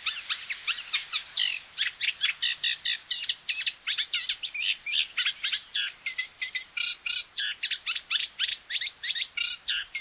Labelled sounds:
Eurasian Reed Warbler (Acrocephalus scirpaceus)
- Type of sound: song